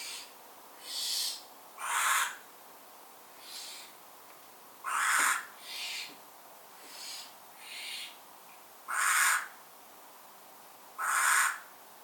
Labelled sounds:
Western Barn Owl (Tyto alba)